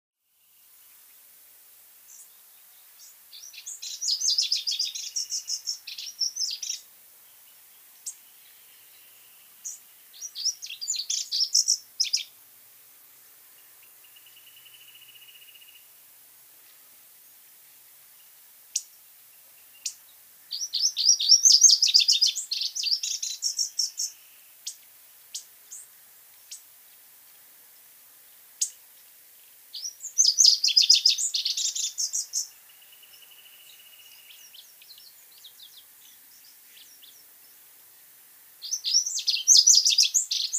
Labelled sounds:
Lazuli Bunting (Passerina amoena)
- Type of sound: call, song
- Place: Sheephead Mt Rd by I-8 rest area, N of Buckman Springs Rd, Cleveland National Forest, San Diego Co, California, United States
- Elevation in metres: 1400
- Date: 2015-04-10 09:37